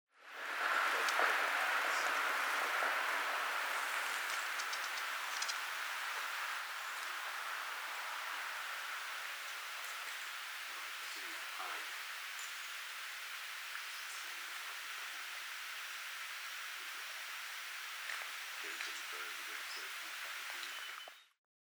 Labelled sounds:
Garnet-throated Hummingbird (Lamprolaima rhami)
- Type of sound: call
- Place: 3.5 km southwest of La Esperanza, Oaxaca, Mexico
- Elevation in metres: 1800
- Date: 2017-12-23 08:30
- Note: Natural vocalizations from a male foraging near ground at edge of small clearing in subtropical cloudforest